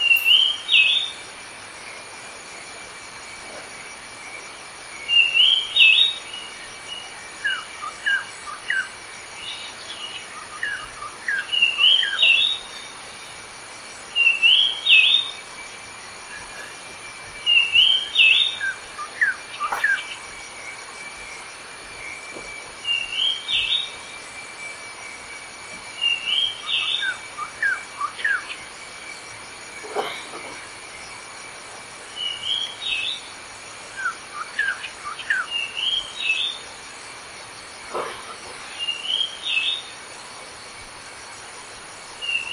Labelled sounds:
White-chested Babbler (Pellorneum rostratum)